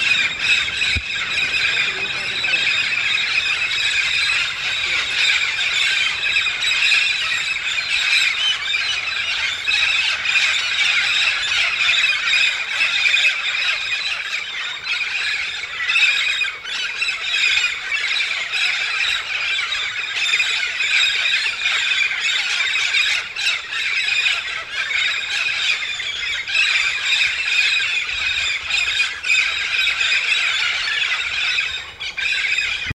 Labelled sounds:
Red-spectacled Amazon (Amazona pretrei)
- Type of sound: flight call